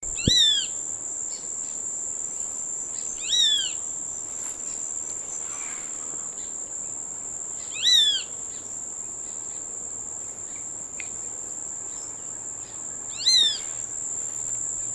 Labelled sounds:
Great Kiskadee (Pitangus sulphuratus)
- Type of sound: call
- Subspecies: caucensis
- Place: Tocaima, Cundinamarca, Colombia
- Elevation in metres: 400
- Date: 2018-08-19 08:04